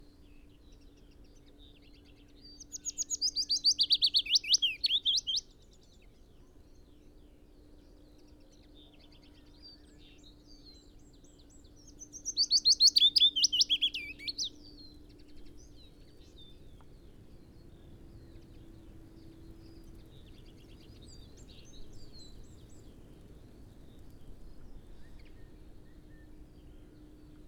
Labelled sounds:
Willow Warbler (Phylloscopus trochilus)
- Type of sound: song
- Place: Ryedale District (near West Heslerton), North Yorkshire, England, United Kingdom
- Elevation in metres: 160
- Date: 2017-04-21 07:21